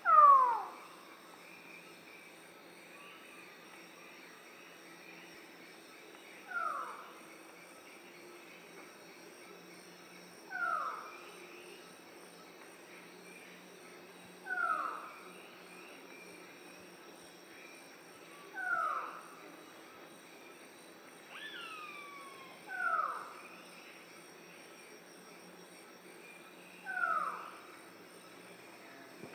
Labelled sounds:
Collared Forest Falcon (Micrastur semitorquatus)